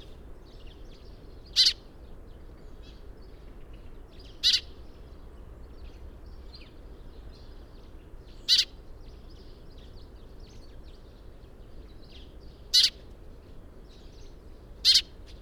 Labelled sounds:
Eurasian Tree Sparrow (Passer montanus)